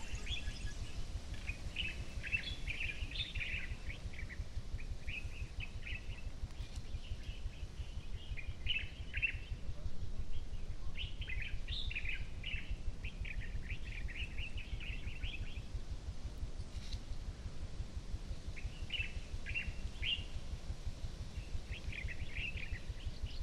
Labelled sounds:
Common Bulbul (Pycnonotus barbatus)
- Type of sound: song